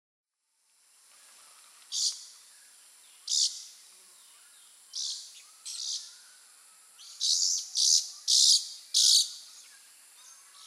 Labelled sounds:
Cardinal Lory (Pseudeos cardinalis)
- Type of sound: call
- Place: Kunua, lower Aiope R, Autonomous Region of Bougainville, Papua New Guinea
- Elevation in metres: 35
- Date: 2019-10-13 15:30
- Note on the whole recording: Coconut plantation